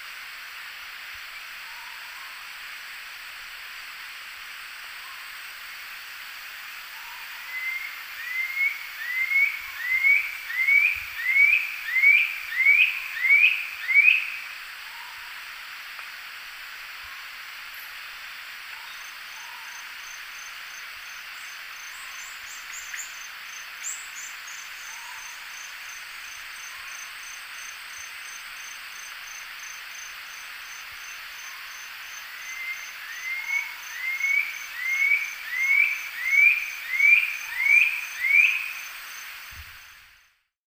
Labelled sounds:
Grey Antwren (Myrmotherula menetriesii)
- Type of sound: song